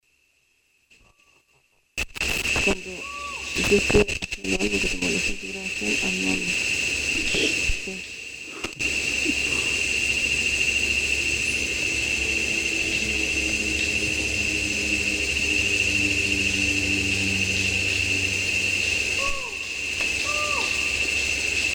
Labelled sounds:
Collared Forest Falcon (Micrastur semitorquatus)
- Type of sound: song
- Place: La Selva Biological Station, Sarapiqui, Heredia, Costa Rica
- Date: 2013-03-22 8:29